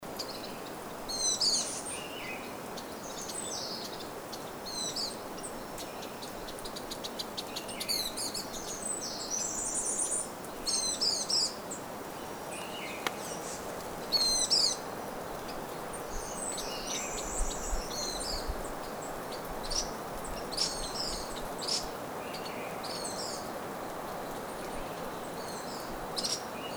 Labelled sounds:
Golden Parrotbill (Suthora verreauxi)
- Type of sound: call, song
- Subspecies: morrisoniana
- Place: Alishan Township, Chiayi County, Taiwan
- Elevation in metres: 3200
- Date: 2012-06-28 06:21
- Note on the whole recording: Same flock as XC127113, but changed to the "wee-wee-wee" sound, presumably the song of Golden Parrotbill